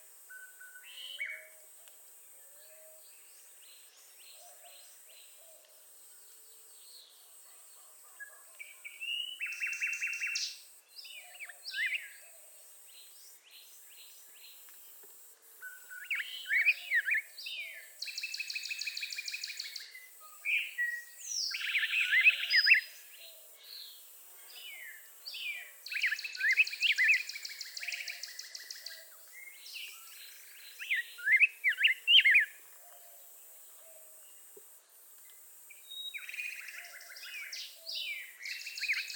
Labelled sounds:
Yellow Grosbeak (Pheucticus chrysopeplus)
- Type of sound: song